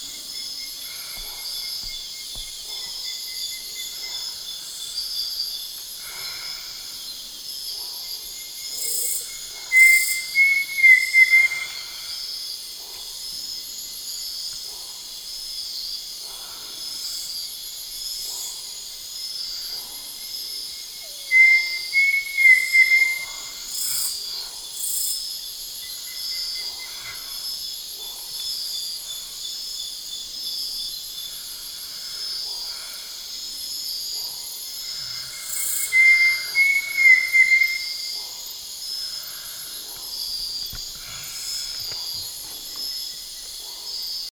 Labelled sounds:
Pavonine Cuckoo (Dromococcyx pavoninus)